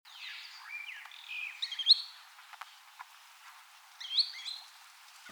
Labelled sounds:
Green Sandpiper (Tringa ochropus)
- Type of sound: call, flight call
- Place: Nairobi National Park, Kenya
- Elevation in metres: 1500
- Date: 2017-04-04 14:00